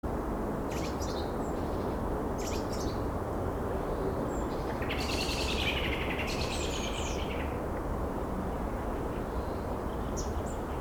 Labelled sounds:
Common Blackbird (Turdus merula)
- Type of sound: alarm call, call
- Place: Cheboksary, gorod Cheboksary, Chuvashia, Russian Federation
- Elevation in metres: 180
- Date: 2015-04-16 10:00